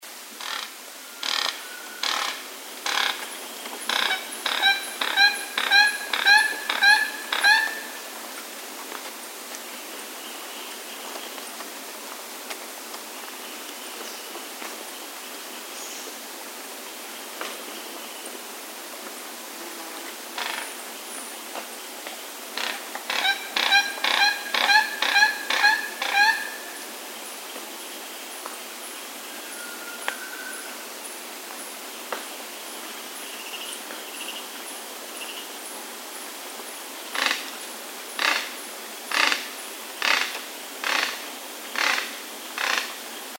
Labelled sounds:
Plate-billed Mountain Toucan (Andigena laminirostris)
- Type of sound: song
- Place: Tandayapa Valley, Pichincha, Ecuador
- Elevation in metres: 2250
- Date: 2001-02-10 07:00